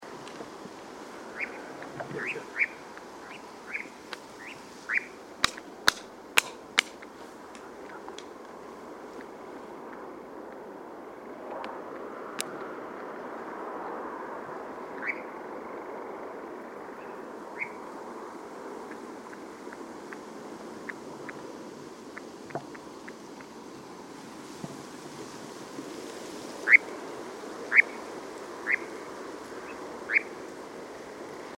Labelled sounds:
European Nightjar (Caprimulgus europaeus)
- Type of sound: call, wing clapping
- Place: Surrey Heath District (near Chobham), Surrey, England, United Kingdom
- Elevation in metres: 60
- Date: 2017-07-19 21:30